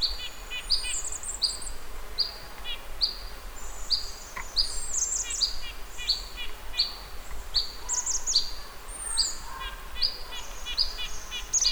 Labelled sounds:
Hammond's Flycatcher (Empidonax hammondii)
- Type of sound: call